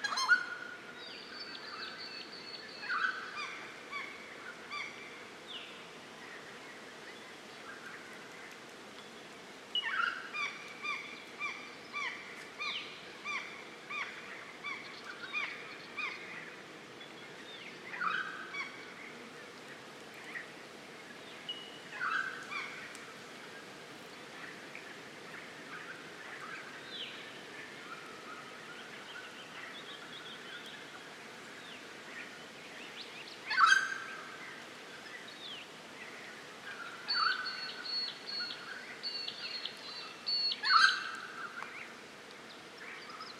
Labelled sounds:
Noisy Friarbird (Philemon corniculatus)